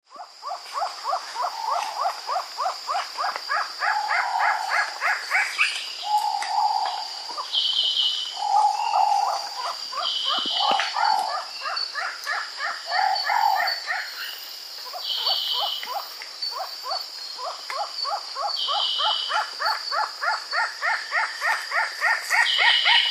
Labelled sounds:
Speckled Boobook (Ninox punctulata)
- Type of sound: song
- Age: adult
- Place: Palolo, Kabupaten Sigi, Sulawesi Tengah, Indonesia
- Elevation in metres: 650
- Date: 2012-06-26 05:00